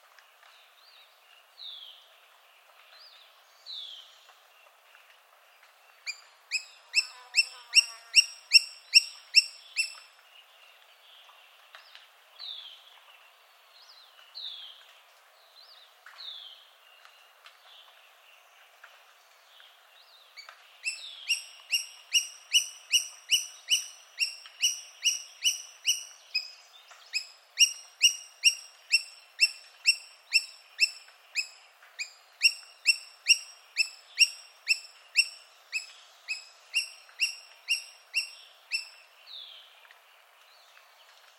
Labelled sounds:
Frances's Sparrowhawk (Accipiter francesiae)
- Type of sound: call